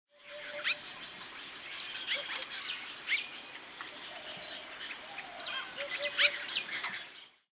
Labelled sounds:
Sri Lanka Swallow (Cecropis hyperythra)